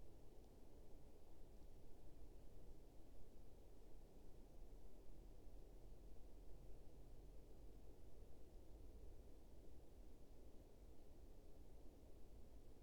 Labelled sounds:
Great Grey Owl (Strix nebulosa)
- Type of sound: song